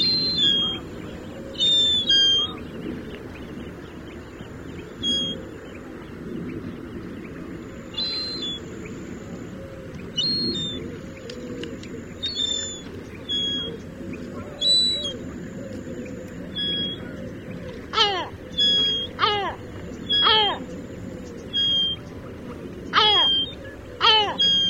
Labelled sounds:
Yellow-legged Gull (Larus michahellis)
- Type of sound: call